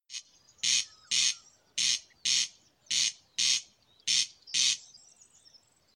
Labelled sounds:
Corn Crake (Crex crex)
- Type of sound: song
- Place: Oprisavci, Općina Oprisavci, Brodsko-posavska županija, Croatia
- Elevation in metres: 80
- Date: 2021-05-15 10:16